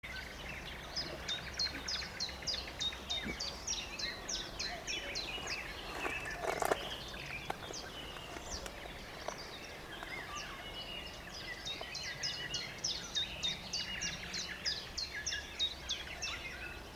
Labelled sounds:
Common Chiffchaff (Phylloscopus collybita)
- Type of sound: song
- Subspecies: abietinus
- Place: Poretskiy Rayon, Chuvashia, Russian Federation
- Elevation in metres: 80
- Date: 2018-05-23 09:00